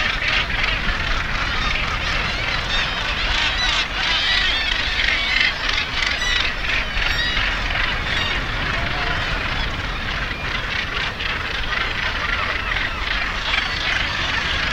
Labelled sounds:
Northern Gannet (Morus bassanus)